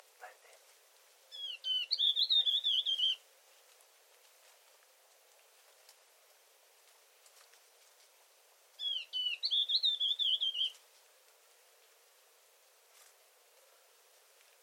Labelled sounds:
Jerdon's Babbler (Chrysomma altirostre)
- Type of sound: song
- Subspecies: scindicum
- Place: Kot Qaim Khan, Ferozepur, Punjab, India
- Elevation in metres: 200
- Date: 2018-12-29 09:00